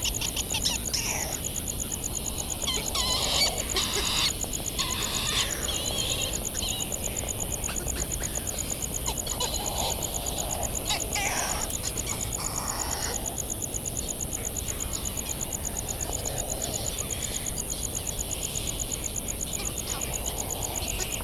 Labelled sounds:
Bonin Petrel (Pterodroma hypoleuca)